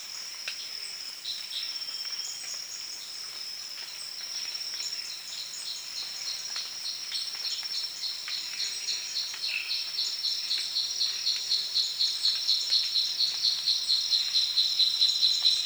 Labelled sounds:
Plain-winged Woodcreeper (Dendrocincla turdina)
- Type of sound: song, introductory notes and full song
- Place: Ubatuba, SP. Folha Seca, Brazil
- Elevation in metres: 10
- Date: 1998-12-05 08:10